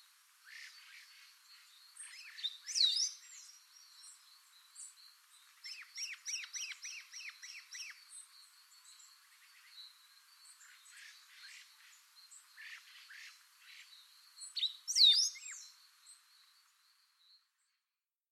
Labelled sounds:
Black-cowled Saltator (Saltator nigriceps)
- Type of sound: song